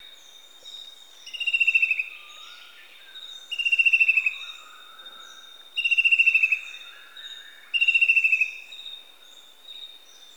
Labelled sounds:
Chestnut-breasted Cuckoo (Cacomantis castaneiventris)
- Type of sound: song
- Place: Mingre, Arfak Mountains, Indonesia
- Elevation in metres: 1600
- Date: 2019-08-09 06:15
- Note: HABITAT: singing from cloud forest canopy